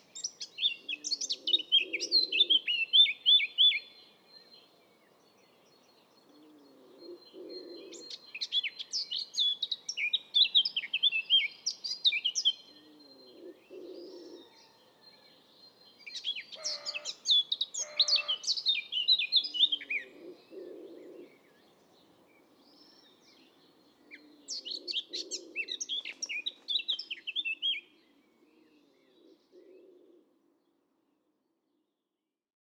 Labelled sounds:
Eurasian Blackcap (Sylvia atricapilla)
- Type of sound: song